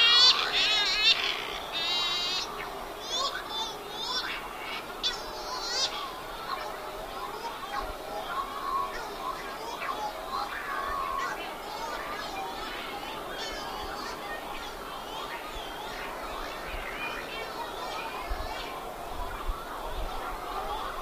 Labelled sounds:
Scopoli's Shearwater (Calonectris diomedea)
- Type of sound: song